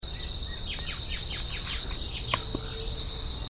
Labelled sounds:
Fuscous Flycatcher (Cnemotriccus fuscatus)
- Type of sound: song
- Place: Tapiratiba, São Paulo, Brazil
- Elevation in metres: 900
- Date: 2014-01-28 06:30